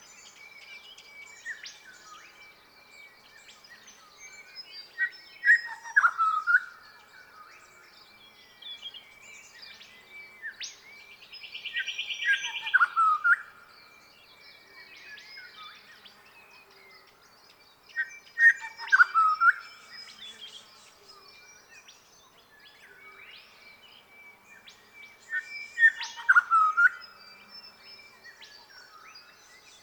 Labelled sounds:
Grey Shrikethrush (Colluricincla harmonica)
- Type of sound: call